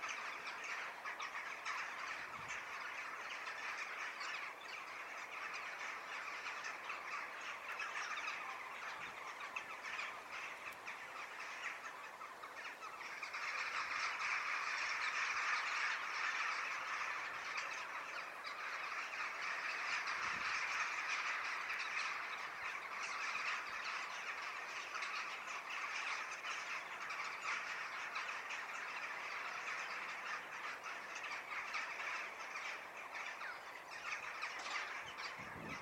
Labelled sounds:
Western Jackdaw (Coloeus monedula)